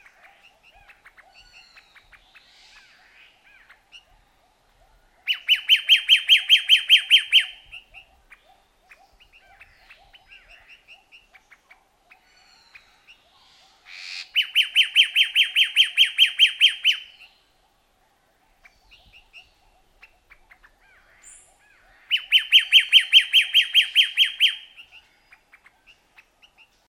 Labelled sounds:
Himalayan Cutia (Cutia nipalensis)
- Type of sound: song